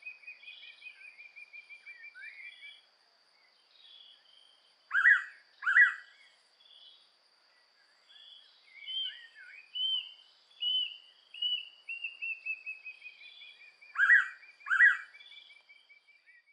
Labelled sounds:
Blue-winged Pitta (Pitta moluccensis)
- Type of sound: song